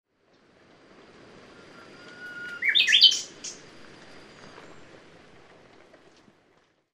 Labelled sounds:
Fiji Bush Warbler (Horornis ruficapilla)
- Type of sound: song
- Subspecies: ruficapilla
- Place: Vunisea - Namara Road, Kadavu, Fiji
- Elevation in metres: 100
- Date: 2012-06-27 17:16